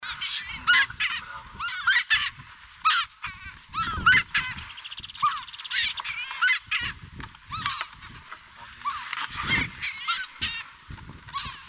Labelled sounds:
Giant Wood Rail (Aramides ypecaha)
- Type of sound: song
- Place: Parque Nacional da Lagoa do Peixe, Tavares, Rio Grande do Sul, Brazil
- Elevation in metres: 20
- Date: 2017-01-21 08:55